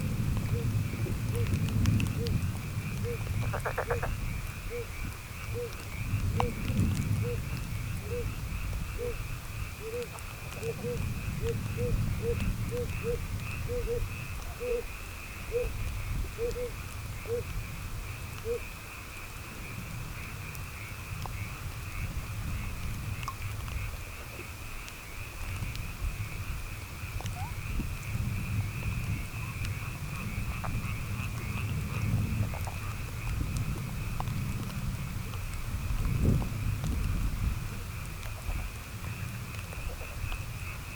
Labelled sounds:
Von Schrenck's Bittern (Ixobrychus eurhythmus)